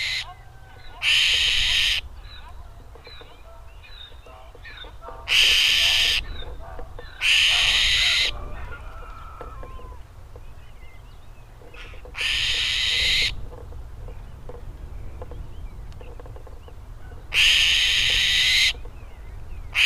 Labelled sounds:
Black-winged Kite (Elanus caeruleus)